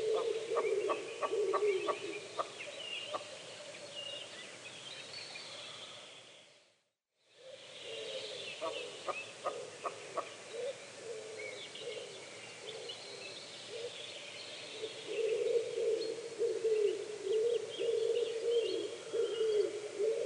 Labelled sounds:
Western Capercaillie (Tetrao urogallus)
- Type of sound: call